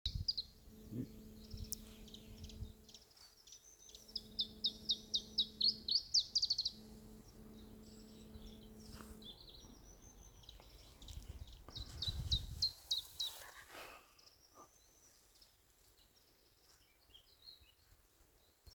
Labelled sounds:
Iberian Chiffchaff (Phylloscopus ibericus)
- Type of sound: song
- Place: Bindslev, Hjørring Municipality, North Denmark Region, Denmark
- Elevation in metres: 5
- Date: 2018-05-12 17:00